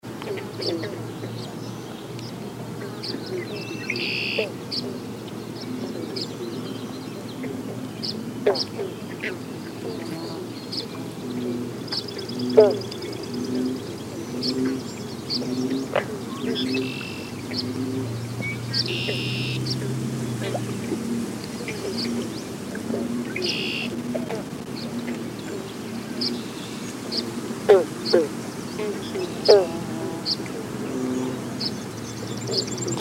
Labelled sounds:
Tree Swallow (Tachycineta bicolor)
- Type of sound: begging call
- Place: Dryden (near Ithaca), Tompkins County, New York, United States
- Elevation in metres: 340
- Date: 2019-06-19 10:30
- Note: A pair was sitting on the nest box and talking to each other while preening